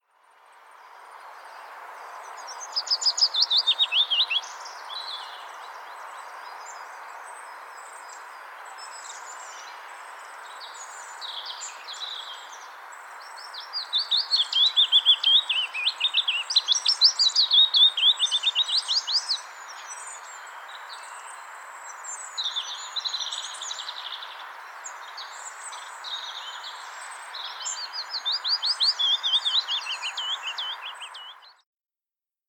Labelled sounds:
Willow Warbler (Phylloscopus trochilus)
- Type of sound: song
- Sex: male
- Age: adult
- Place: Angarnsjöängen, Vallentuna Municipality, Stockholms län, Sweden
- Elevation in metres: 10
- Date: 2021-05-01 08:00